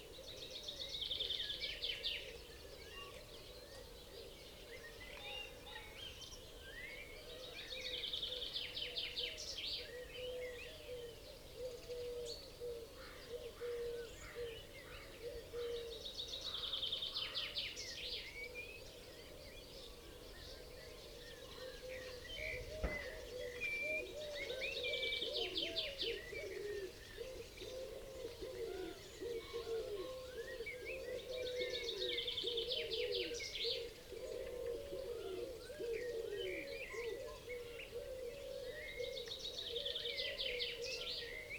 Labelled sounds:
Common Wood Pigeon (Columba palumbus)
- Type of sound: call